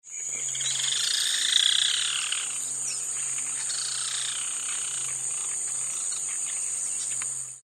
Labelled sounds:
Yellow-chinned Spinetail (Certhiaxis cinnamomeus)
- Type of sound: alarm call
- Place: La Charca de Guarinocito, Guarinocito, La Dorada, Caldas, Colombia
- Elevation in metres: 180
- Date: 2019-12-04 15:00